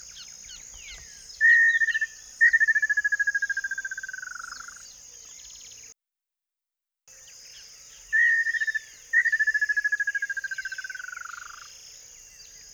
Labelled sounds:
Small-billed Tinamou (Crypturellus parvirostris)
- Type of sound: subsong
- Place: San Ramon (near San Ramón), Mamore, Beni Department, Bolivia
- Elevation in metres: 140
- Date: 2023-02-11 06:41